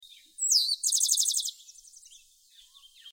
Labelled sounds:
Rufous-capped Brushfinch (Atlapetes pileatus)
- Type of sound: song
- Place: Jalisco, Mexico
- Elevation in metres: 2600
- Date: 2012-03-08 09:30
- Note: La grabación se amplifico 2.9 db y e limpio con atenuación de -75 db. selva mediana con elementos de pino y encino